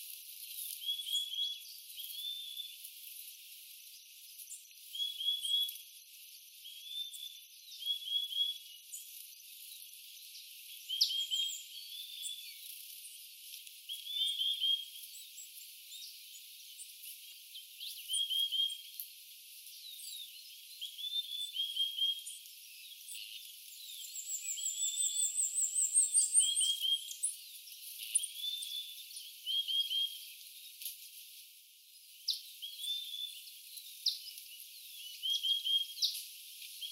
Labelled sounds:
Purple-throated Euphonia (Euphonia chlorotica)
- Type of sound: call
- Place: Cerro Colorado, Tulumba, Córdoba, Argentina
- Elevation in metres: 500
- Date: 2023-08-06 10:30